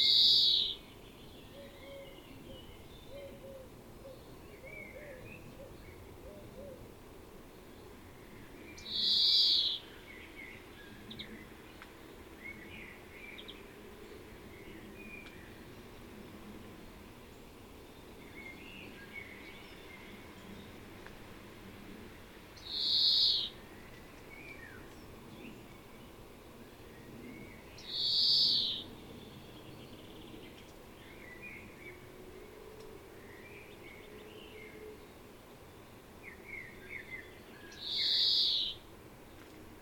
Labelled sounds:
European Greenfinch (Chloris chloris)